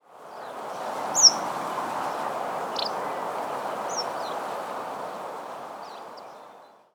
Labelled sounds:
White Wagtail (Motacilla alba)
- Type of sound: aberrant, flight call
- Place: Viikki-Vanhankaupunginlahti, Helsinki, Uusimaa, Finland
- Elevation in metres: 0
- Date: 2022-05-06 09:10
- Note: Same slightly aberrant call type as in XC720912